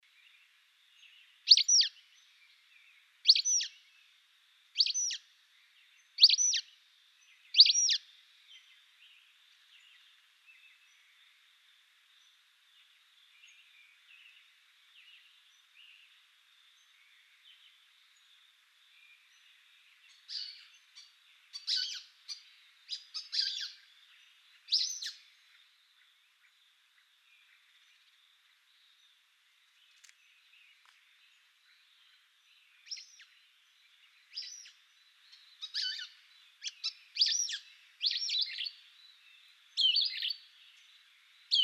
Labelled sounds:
Sulphur-bellied Flycatcher (Myiodynastes luteiventris)
- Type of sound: dawn song
- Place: Cave Creek Canyon, Main Fork, Chiricahua Mountains, Cochise County, Arizona, United States
- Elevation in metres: 1500
- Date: 2015-06-19 04:45